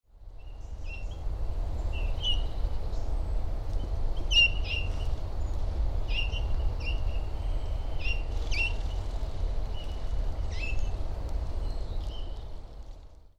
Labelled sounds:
Eurasian Bullfinch (Pyrrhula pyrrhula)
- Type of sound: call
- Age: juvenile
- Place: Lagoa de San Pedro ( Porto do Son), A Coruña, Galicia, Spain
- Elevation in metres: 10
- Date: 2022-09-17 12:30